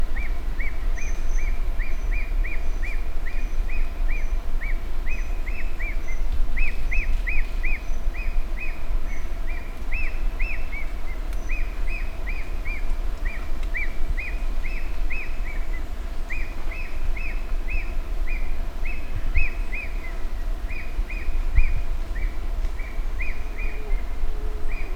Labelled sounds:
Ornate Hawk-Eagle (Spizaetus ornatus)
- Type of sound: song
- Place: Macarani, Bahia, Brazil
- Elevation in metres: 320
- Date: 2016-09-17 11:00